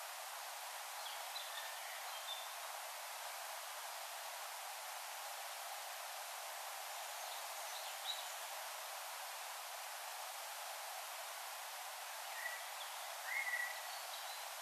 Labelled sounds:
Song Thrush (Turdus philomelos)
- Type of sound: song